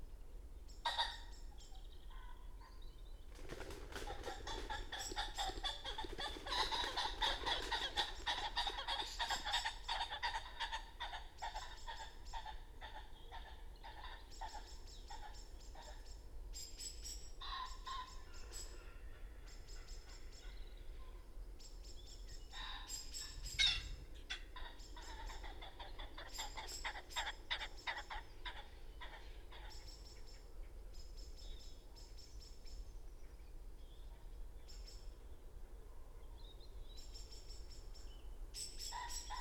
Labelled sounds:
Common Pheasant (Phasianus colchicus)